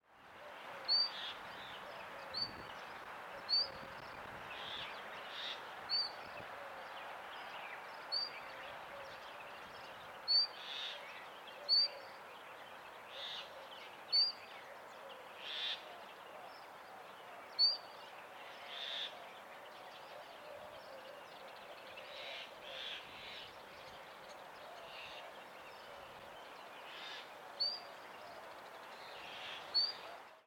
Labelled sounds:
Common Chiffchaff (Phylloscopus collybita)
- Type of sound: call
- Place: Mushreef Palace Gardens, United Arab Emirates
- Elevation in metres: 0
- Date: 2020-12-11 12:00
- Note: One bird calling quite loudly, giving typical calls of wintering Chiffchaffs in the UAE. High pass filter (500Hz/12db) applied. Also Common Myna